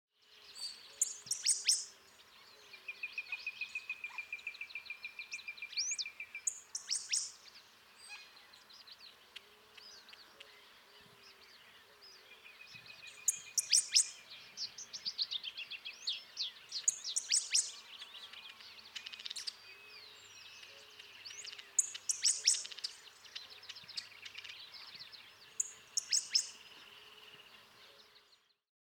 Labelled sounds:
Pampa Finch (Embernagra platensis)
- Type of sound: song
- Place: Miramar east side, Córdoba, Argentina
- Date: 2013-10-27 09:00